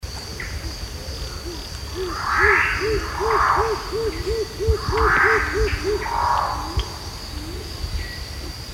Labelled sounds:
Growling Riflebird (Ptiloris intercedens)
- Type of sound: call
- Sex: male
- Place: Varirata National Park, National Capital District, Papua New Guinea
- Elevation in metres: 750
- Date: 2006-12-23 07:05
- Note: Ref.: NK (B 80-85)